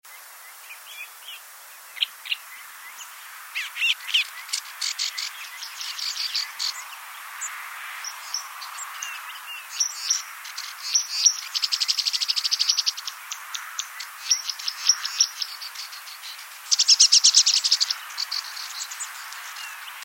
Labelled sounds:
Karoo Prinia (Prinia maculosa)
- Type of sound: call
- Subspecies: maculosa
- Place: Koeberg Nature Reserve, South Africa
- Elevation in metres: 20
- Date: 2010-05-28 8:42